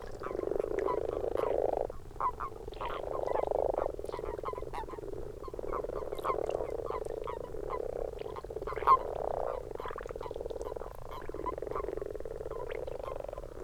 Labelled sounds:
Common Frog (Rana temporaria)
- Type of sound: advertisement call